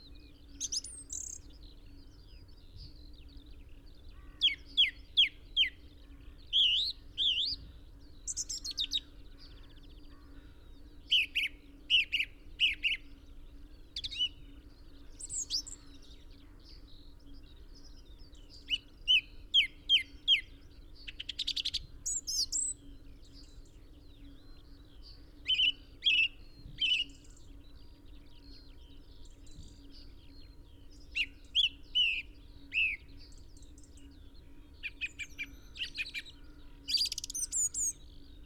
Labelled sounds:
Song Thrush (Turdus philomelos)
- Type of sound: song